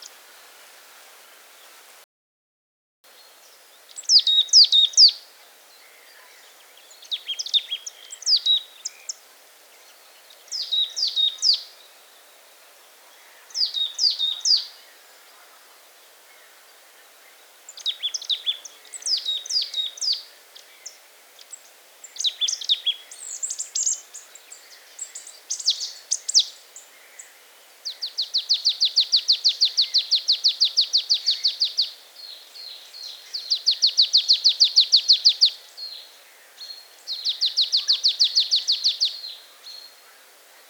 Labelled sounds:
Marsh Tit (Poecile palustris)
- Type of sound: song